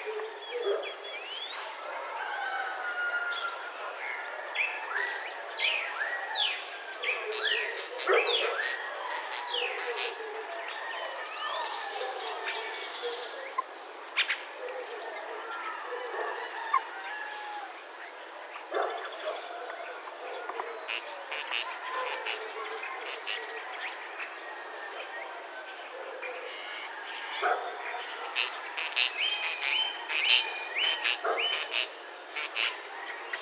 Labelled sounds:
Masked Tityra (Tityra semifasciata)